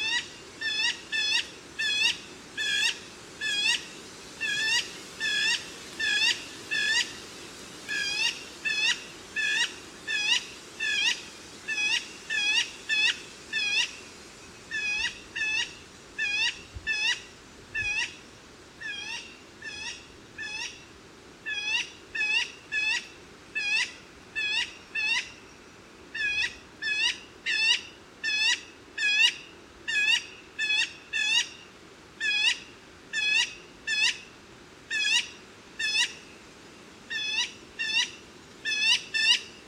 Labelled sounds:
Black-billed Magpie (Pica hudsonia)